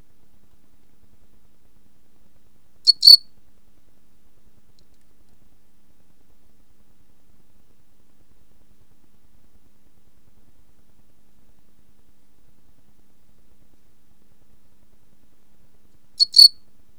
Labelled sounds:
Truljalia versicolor
- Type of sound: calling song